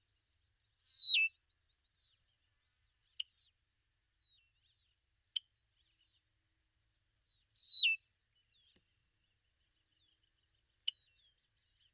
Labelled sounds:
Red-winged Blackbird (Agelaius phoeniceus)
- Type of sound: begging call, call
- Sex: male
- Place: La Odisea, Carmen, Campeche, Mexico
- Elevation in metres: 10
- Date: 2023-08-20 08:59
- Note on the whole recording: tascam DR05 wldtronics mono amplified